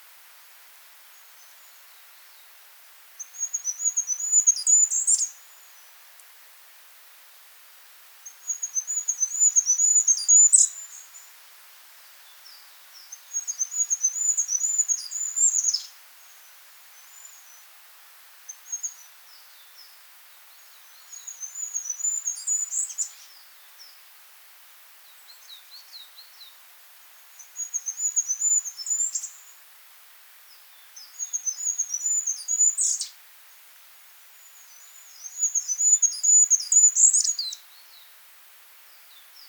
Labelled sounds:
Goldcrest (Regulus regulus)
- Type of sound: song